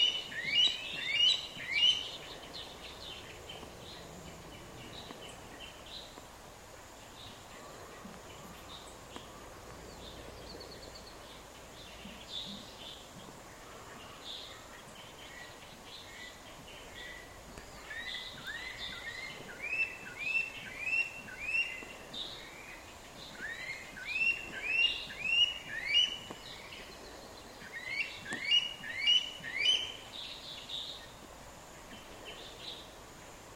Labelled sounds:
White-throated Rail (Dryolimnas cuvieri)
- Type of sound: call